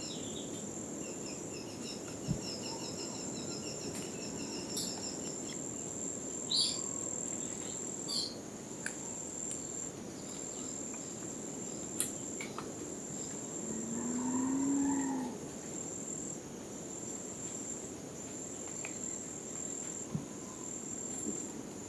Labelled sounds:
Pacific Imperial Pigeon (Ducula pacifica)
- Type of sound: call